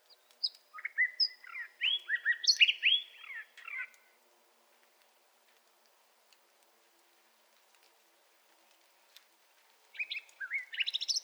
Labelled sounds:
Curve-billed Thrasher (Toxostoma curvirostre)